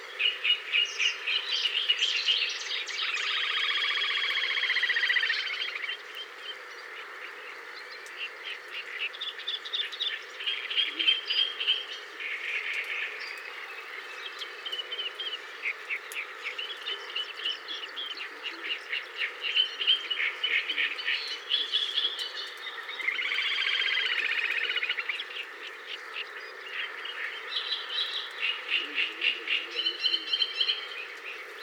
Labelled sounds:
Little Grebe (Tachybaptus ruficollis)
- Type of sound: song
- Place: Parc Natural El Fondo d'Elx-Crevillent, Spain
- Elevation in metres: 0
- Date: 2023-04-12 12:00